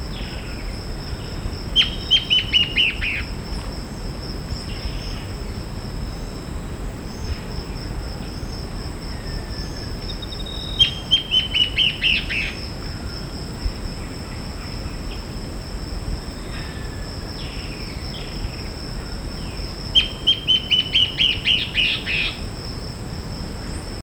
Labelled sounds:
Peruvian Warbling Antbird (Hypocnemis peruviana)
- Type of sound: song